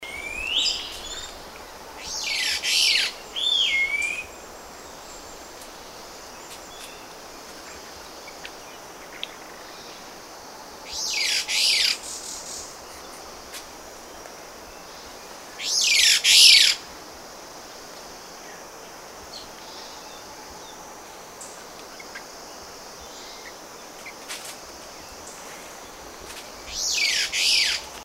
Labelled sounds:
Blue-winged Laughingthrush (Trochalopteron squamatum)
- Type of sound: call
- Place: Tingtibi, Zhemgang, Bhutan
- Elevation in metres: 550
- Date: 2012-11-13 13:00
- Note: Several birds sticking to cover on a thickly foliaged bank. This call after playback of XC114780